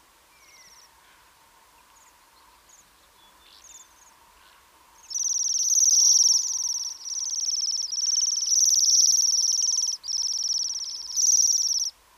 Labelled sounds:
Bohemian Waxwing (Bombycilla garrulus)
- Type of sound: call